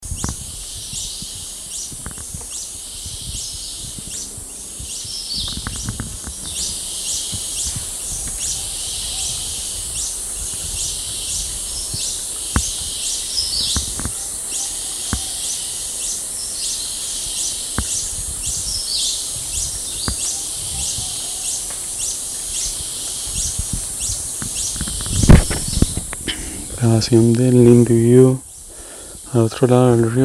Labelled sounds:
Long-billed Hermit (Phaethornis longirostris)
- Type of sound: song
- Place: La Selva Biological Station, Sarapiqui, Heredia, Costa Rica
- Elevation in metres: 150
- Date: 2010-05-28 9:09